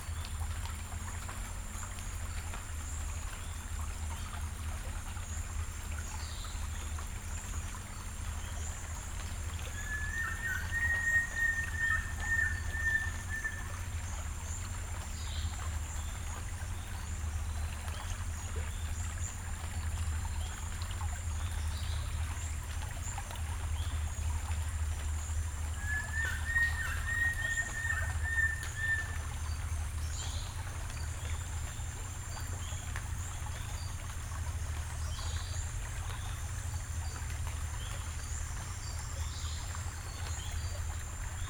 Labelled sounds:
Streak-chested Antpitta (Hylopezus perspicillatus)
- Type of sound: song